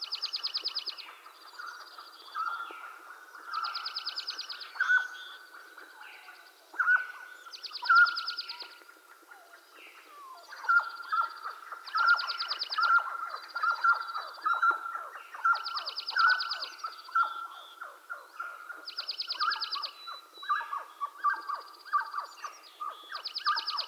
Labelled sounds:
Dark-eyed Junco (Junco hyemalis)
- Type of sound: song